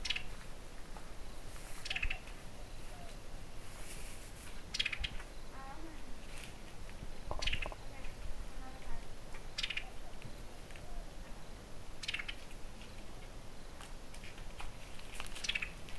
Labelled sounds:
Summer Tanager (Piranga rubra)
- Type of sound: call
- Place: Fort Davis, Jeff Davis County, Texas, United States
- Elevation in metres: 1500
- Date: 2018-04-16 18:30